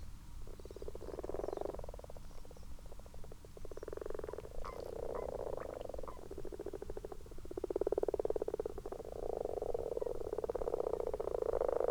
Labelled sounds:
Common Frog (Rana temporaria)
- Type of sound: advertisement call